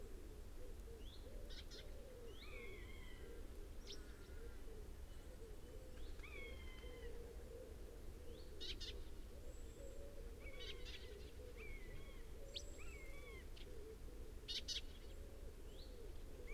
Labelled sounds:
Common Buzzard (Buteo buteo)
- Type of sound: call, flight call
- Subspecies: buteo
- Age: juvenile
- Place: Ryedale District (near West Lutton), North Yorkshire, England, United Kingdom
- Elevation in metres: 100
- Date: 2021-07-27 07:29